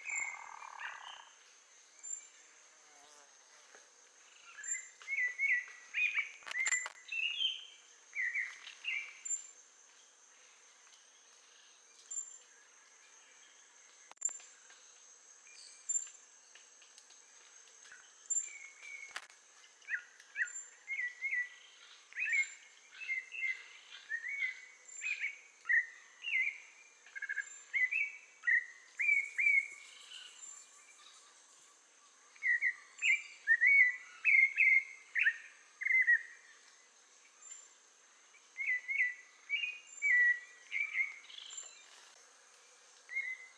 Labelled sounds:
Hauxwell's Thrush (Turdus hauxwelli)